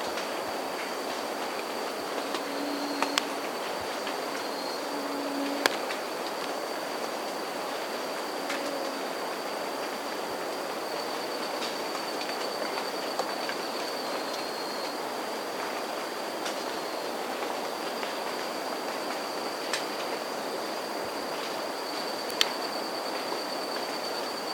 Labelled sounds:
White-bellied Antpitta (Grallaria hypoleuca)